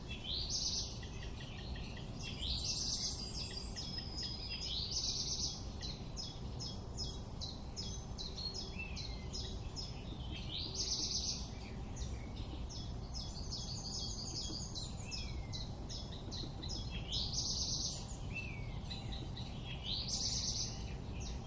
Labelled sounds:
Blyth's Reed Warbler (Acrocephalus dumetorum)
- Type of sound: imitation, song
- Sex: male
- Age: adult
- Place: Region Hannover (near Langenhagen), Niedersachsen, Germany
- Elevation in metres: 50
- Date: 2021-06-24 05:19
- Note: Tascam DR-05X – recording not modified. Recorded in ground herbal layer. Bird was mainly singing from the top of a mugwort (Artemisia vulgaris – „Beifuß“ in German) plant. Imitation of Buteo buteo calling